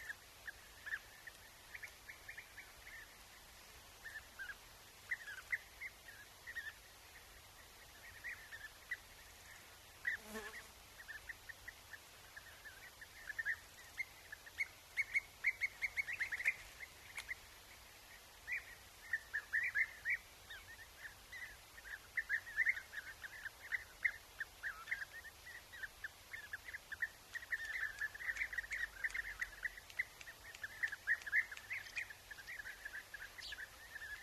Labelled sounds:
European Bee-eater (Merops apiaster)